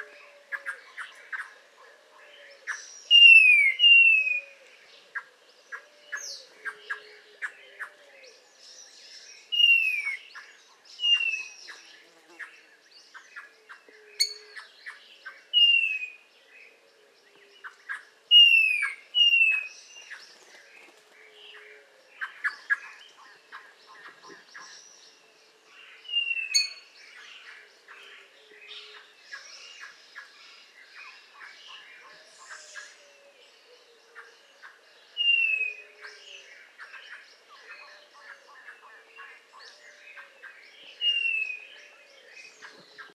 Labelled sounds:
Rufous-backed Thrush (Turdus rufopalliatus)
- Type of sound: alarm call